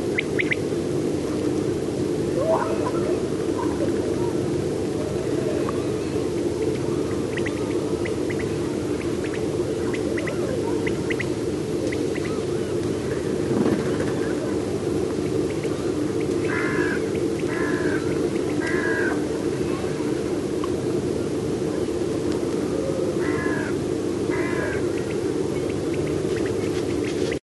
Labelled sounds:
Common Quail (Coturnix coturnix)